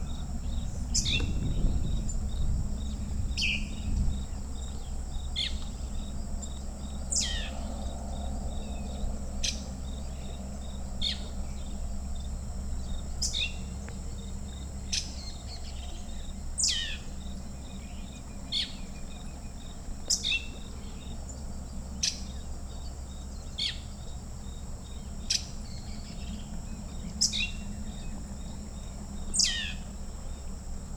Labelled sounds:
Red-legged Thrush (Turdus plumbeus)
- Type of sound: song
- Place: Cayo Coco, Ciego de Avila, Cuba
- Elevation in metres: 10
- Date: 2018-02-26 07:30